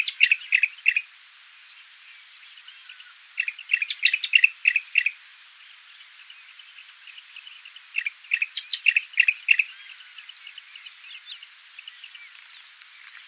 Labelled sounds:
Bar-throated Apalis (Apalis thoracica)
- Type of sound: song
- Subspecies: claudei
- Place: Overberg DC, Overberg District Municipality, Western Cape, South Africa
- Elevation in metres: 30
- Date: 2014-09-23 08:30
- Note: Pair of birds at edge of De Hoop vlei